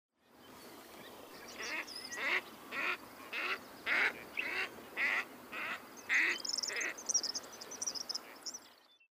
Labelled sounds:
Gadwall (Mareca strepera)
- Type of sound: flight call
- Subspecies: strepera
- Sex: female, male
- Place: Bowdoin National Wildlife Refuge, Phillips Co., Montana, United States
- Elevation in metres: 700
- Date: 2015-06-04 06:22
- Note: male/female pair in flight female calls with faint male calls, perhaps male was in background